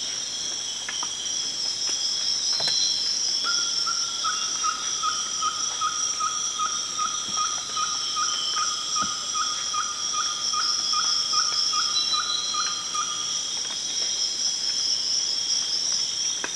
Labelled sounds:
Ferruginous Pygmy Owl (Glaucidium brasilianum)
- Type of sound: song